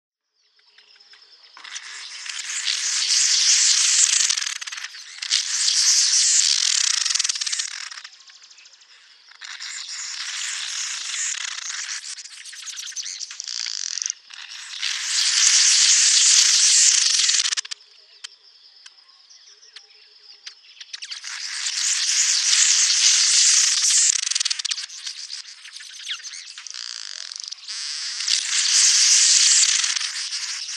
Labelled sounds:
Chestnut Weaver (Ploceus rubiginosus)
- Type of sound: song
- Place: Kilimanjaro Golf and Wildlife Estate, Usa River, Arusha, Tanzania
- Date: 2019-10-28 06:00